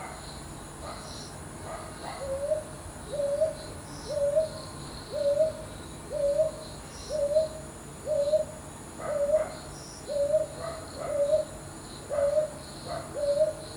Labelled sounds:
Brown Hawk-Owl (Ninox scutulata)
- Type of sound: call